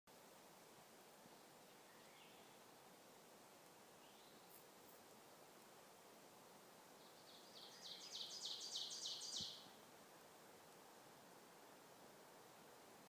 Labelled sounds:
Ovenbird (Seiurus aurocapilla)
- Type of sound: song
- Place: Ohoopee Dunes Natural Area, Emanuel County, Georgia, United States
- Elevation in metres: 80
- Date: 2013-06-11 16:00
- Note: Observers were following up on a disjunct breeding population of OVENBIRDS first discovered at this particular location several years previously by Malcolm Hodges of the Nature Conservancy. We detected at least 2 individuals on this date. It is possible -- even likely -- that there are more birds both on this protected tract of sandhill habitat as well as on private lands along the same unique geologic chain of sandhills on the Ohoopee River. There are other disjunct breeding sites for OVENBIRD in Georgia, including in Bibb County and in Burke County (on and just below the Fall Line, respectively). This site, however, is notably south of the Fall Line. At the moment, it appears to be the southern-most known breeding area for OVENBIRD in the world